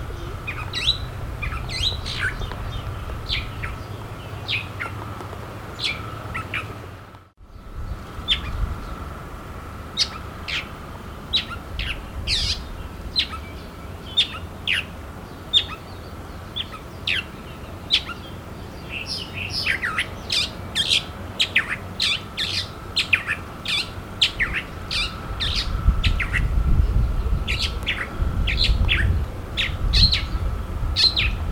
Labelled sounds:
San Cristobal Mockingbird (Mimus melanotis)
- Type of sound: song